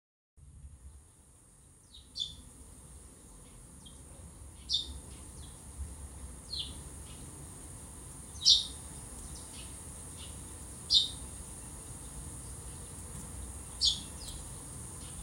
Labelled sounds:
Eurasian Tree Sparrow (Passer montanus)
- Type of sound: call, song
- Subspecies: malaccensis
- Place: Stapok area of Batu Kawa, Bahagian Kuching, Sarawak, Malaysia
- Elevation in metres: 20
- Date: 2018-11-14 07:03
- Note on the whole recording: A small group was foraging just from the window. This species has virtually no fear of humans and I regularly see them bring breadcrumbs to my place to eat. This recording was unmodified. Two of them flew off, but the subject stayed on, hence considered same bird as XC442222